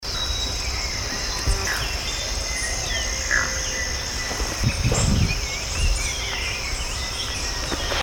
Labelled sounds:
Citron-throated Toucan (Ramphastos citreolaemus)
- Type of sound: call
- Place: Puerto Berrio, Antioquia, Colombia
- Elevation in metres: 480
- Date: 2014-01-22 10:00